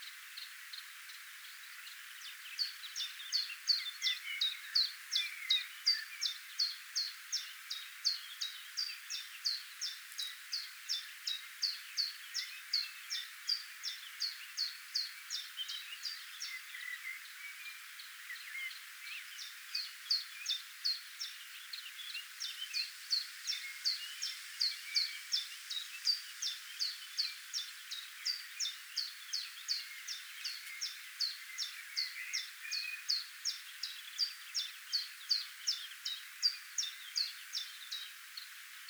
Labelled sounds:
Common Chiffchaff (Phylloscopus collybita)
- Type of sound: song